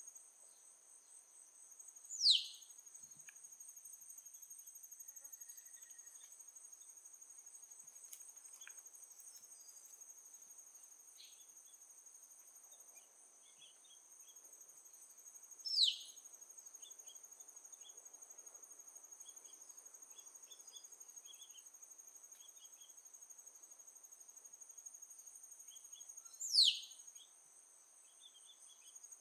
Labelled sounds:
South Melanesian Cuckooshrike (Coracina caledonica)
- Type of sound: call